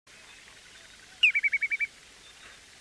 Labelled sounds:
Common Redshank (Tringa totanus)
- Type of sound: call
- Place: salinas de bonanza, sanlúcar de barrameda, cádiz, andalucía, Spain
- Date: 2016-08-07